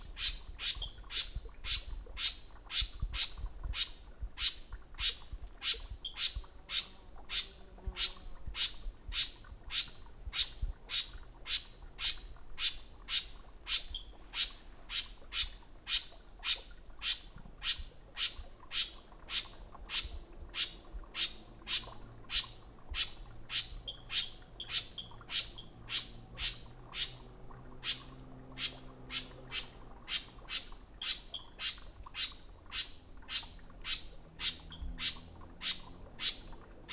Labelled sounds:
Rufous Wren (Cinnycerthia unirufa)
- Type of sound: call
- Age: adult
- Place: Villamaría, Caldas, Colombia
- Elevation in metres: 3100
- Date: 2021-01-15 09:30